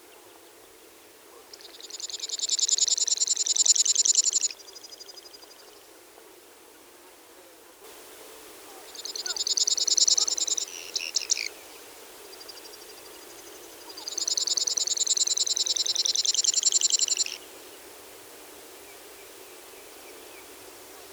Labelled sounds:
Pechora Pipit (Anthus gustavi)
- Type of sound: song